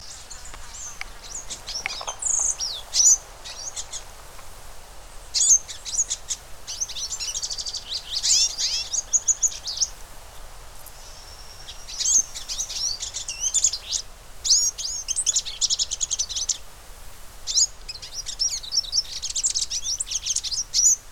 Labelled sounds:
Andean Siskin (Spinus spinescens)
- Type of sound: song
- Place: Santa Marta Lorenzo road, Magdalena, Colombia
- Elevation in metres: 500
- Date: 1994-01-03 09:15
- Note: ID certainty 100%. (Archiv. tape 24 side A track 45 seq. A)